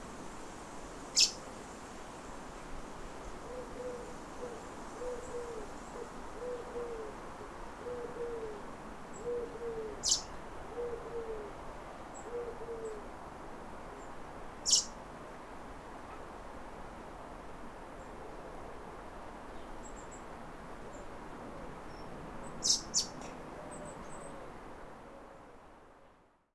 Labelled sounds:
Common Blackbird (Turdus merula)